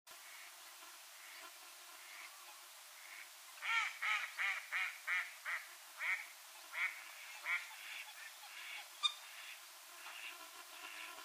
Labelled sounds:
Mallard (Anas platyrhynchos)
- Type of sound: call
- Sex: female, male
- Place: dehesa de abajo, puebla del río, sevilla, andalucía, Spain
- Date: 2015-11-10
- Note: La dehesa de abajo es un ecosistema mosaico constituído por un pinar denso de altos árboles, un acebuchal adehesado donde anida la mayor colonia de ciconia ciconia sobre este tipo de árbol, un erial, una laguna temporal y el arroyo Majaberraque que la surte. El suelo está bastante pelado por el sobrepastoreo del ganado vacuno